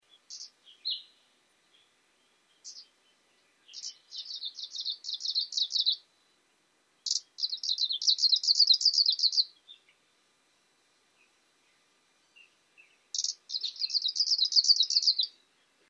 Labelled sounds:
Kamchatka Leaf Warbler (Phylloscopus examinandus)
- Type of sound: call, song
- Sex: male
- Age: adult
- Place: Hang Zhou Shi, Zhe Jiang Sheng, China
- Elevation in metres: 20
- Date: 2018-05-13 15:00